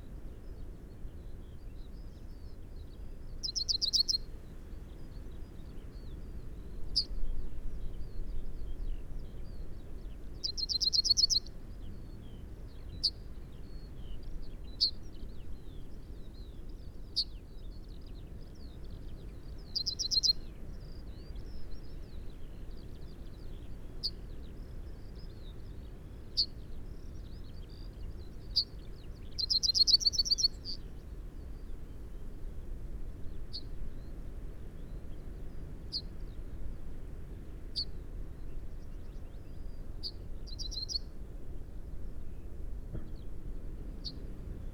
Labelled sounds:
Yellowhammer (Emberiza citrinella)